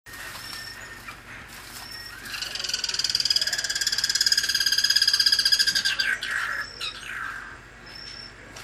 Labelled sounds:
Guira Cuckoo (Guira guira)
- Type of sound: song
- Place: Pousada Piuval, Transpantaneira km 12, Poconé, MT, Brazil
- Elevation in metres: 120
- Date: 2017-10-16 13:57